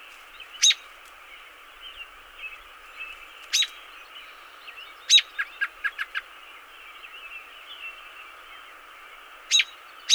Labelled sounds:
American Robin (Turdus migratorius)